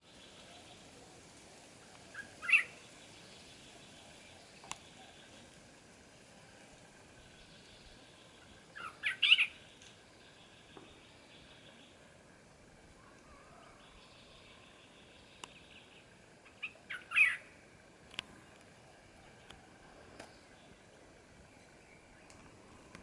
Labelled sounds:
Black-browed Greenbul (Arizelocichla fusciceps)
- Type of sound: song
- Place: Zomba, Zomba, Southern Region, Malawi
- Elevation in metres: 1800
- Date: 2015-09-19 10:30